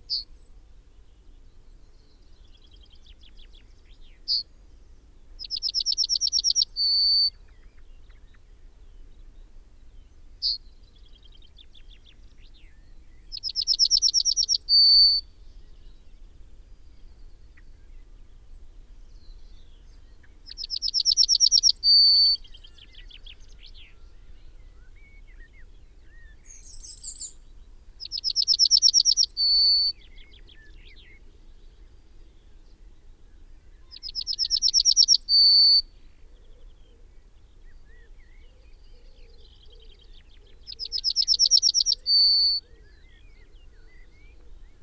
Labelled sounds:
Yellowhammer (Emberiza citrinella)
- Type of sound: song